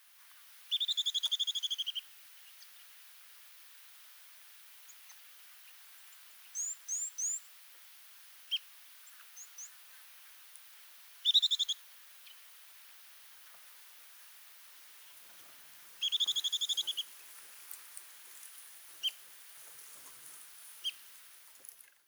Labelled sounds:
Senegal Eremomela (Eremomela pusilla)
- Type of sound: call
- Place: Lompoul, Louga Region, Senegal
- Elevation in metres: 20
- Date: 2017-01-04 09:30